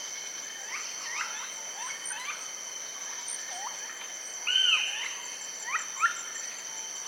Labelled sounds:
Blue-winged Pitta (Pitta moluccensis)
- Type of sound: call
- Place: Taman Negara NP (near Kuala Tahan), Pahang, Malaysia Pennisular, Malaysia
- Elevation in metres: 90
- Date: 2020-02-16 18:30